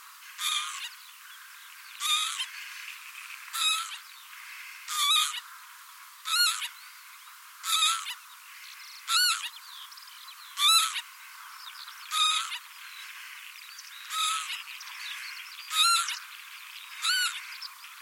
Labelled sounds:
Northern Lapwing (Vanellus vanellus)